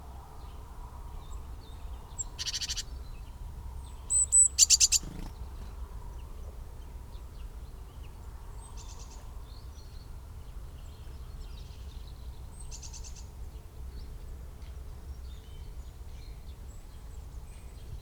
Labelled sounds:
Great Tit (Parus major)
- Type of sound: call
- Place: Ryedale District (near West Lutton), North Yorkshire, England, United Kingdom
- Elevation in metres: 100
- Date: 2017-02-15 07:29